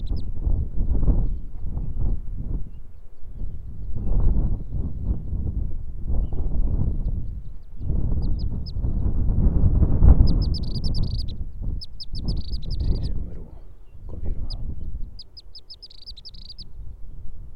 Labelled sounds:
Buff-winged Cinclodes (Cinclodes fuscus)
- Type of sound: song